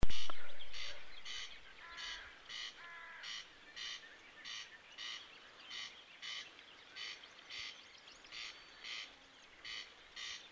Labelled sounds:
Corn Crake (Crex crex)
- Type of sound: song
- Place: Poretskiy rayon, Chuvashia, Russian Federation
- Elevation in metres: 80
- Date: 2013-06-09 06:30